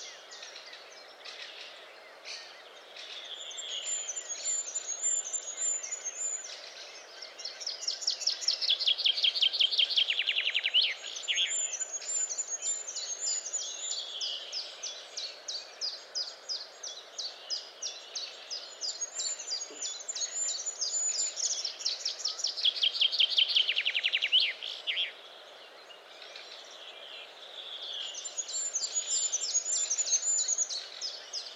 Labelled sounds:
Goldcrest (Regulus regulus)
- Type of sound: song